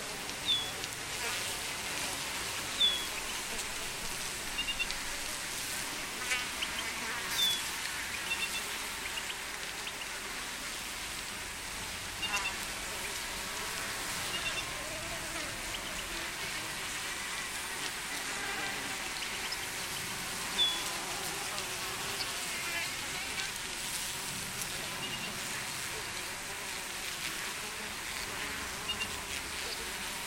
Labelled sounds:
Corsican Finch (Carduelis corsicana)
- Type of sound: call